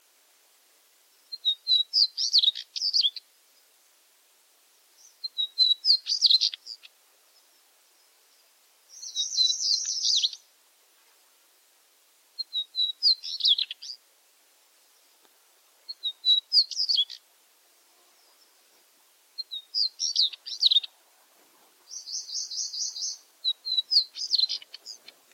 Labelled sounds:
White-bellied Redstart (Luscinia phaenicuroides)
- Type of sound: song
- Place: Qinghai; Nanqian Forest, China
- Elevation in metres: 3900
- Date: 2005-06-14
- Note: Previously published on AVoCet as AV4222. Certainty: recordist: probably White-bellied Redstart, a young male seen in response to playback, but not 100% sure. Ed.: good match to several XC cuts. ID determined by: 100%. Age: (determined by plumage). Response to playback. GPS: Threatened Birds of Asia. Habitat: on a scrubby, very steep slope, mossy ground, scattered spruce trees. noise reduction